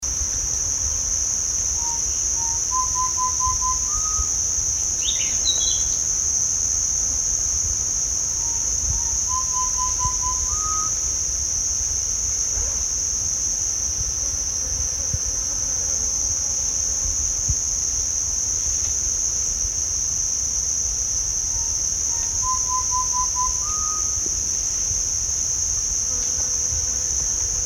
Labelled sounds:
Rufous-and-white Wren (Thryophilus rufalbus)
- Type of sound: song
- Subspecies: cumanensis
- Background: Pheugopedius rutilus (song)
- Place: Magdalena: San Lorenzo ridge, Sierra Nevada de Santa Marta, Colombia
- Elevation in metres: 1200
- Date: 2007-02-15 14:52
- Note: Edge of semi-humid forest. Krabbe (2008) cut 1. Tape reference: B 102-106